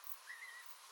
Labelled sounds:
Eurasian Curlew (Numenius arquata)
- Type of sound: nocturnal flight call
- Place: Gap, Hautes-Alpes, Provence-Alpes-Côte d'Azur, France
- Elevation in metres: 750
- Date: 2020-09-15 22:00